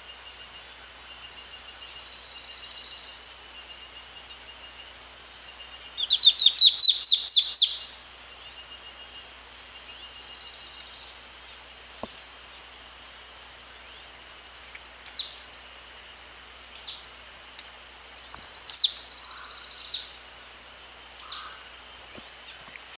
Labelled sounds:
Black-throated Antbird (Myrmophylax atrothorax)